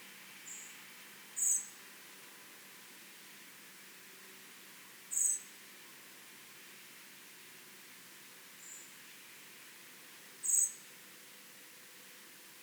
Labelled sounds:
Common Blackbird (Turdus merula)